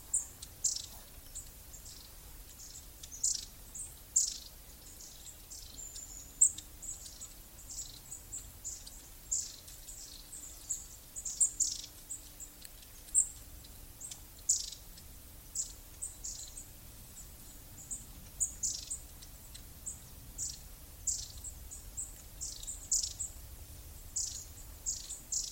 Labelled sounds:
Long-tailed Tit (Aegithalos caudatus)
- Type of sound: flight call